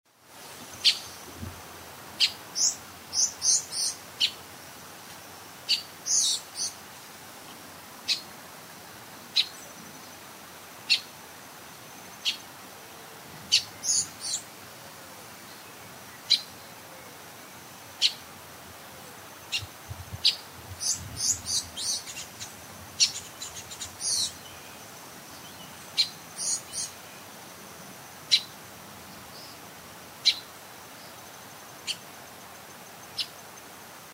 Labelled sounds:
Silver-beaked Tanager (Ramphocelus carbo)
- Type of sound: call
- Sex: female, male
- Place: Rio Jaguari, Pedreira, São Paulo, Brazil
- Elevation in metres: 600
- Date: 2014-12-19 18:30